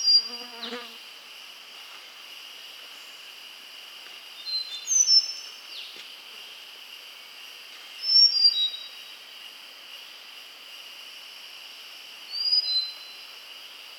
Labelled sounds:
Bornean Blue Flycatcher (Cyornis superbus)
- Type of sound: song